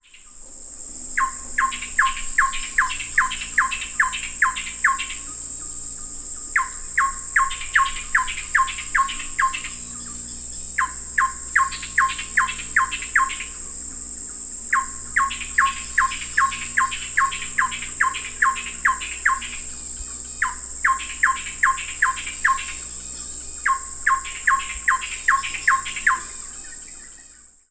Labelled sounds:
Bold-striped Tit-Babbler (Mixornis bornensis)
- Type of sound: call, song, song+calls
- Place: Dumpas estate, Sabah, Borneo, Malaysia
- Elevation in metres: 100